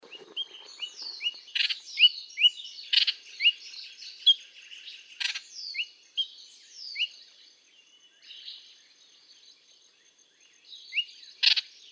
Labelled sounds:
Streak-backed Oriole (Icterus pustulatus)
- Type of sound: dawn song
- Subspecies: microstictus
- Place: Minas Nuevas, Álamos, Sonora, Mexico
- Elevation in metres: 400
- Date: 2018-07-26 05:26